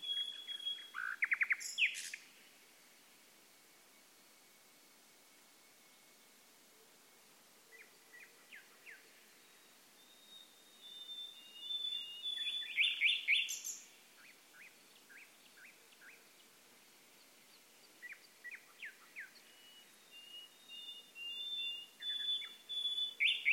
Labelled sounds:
Common Nightingale (Luscinia megarhynchos)
- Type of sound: song